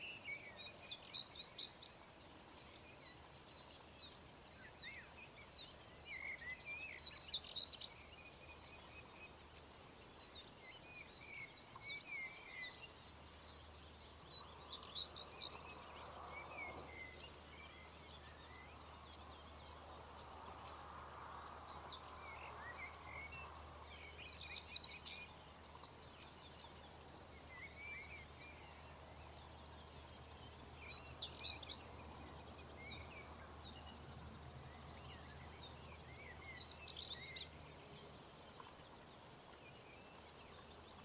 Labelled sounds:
European Stonechat (Saxicola rubicola)
- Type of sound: song